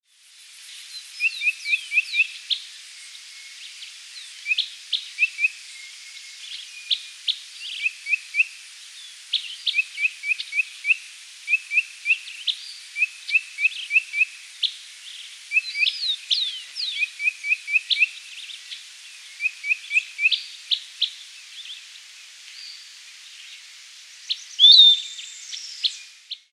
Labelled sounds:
Piratic Flycatcher (Legatus leucophaius)
- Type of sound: song
- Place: PP Cruce Caballero, Misiones, Argentina
- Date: 1989-12-15